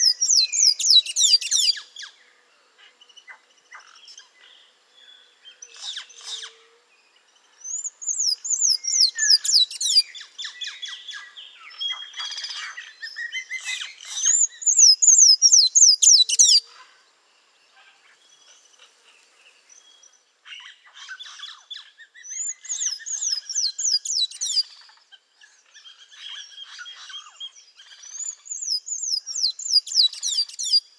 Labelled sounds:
Sayaca Tanager (Thraupis sayaca)
- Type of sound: song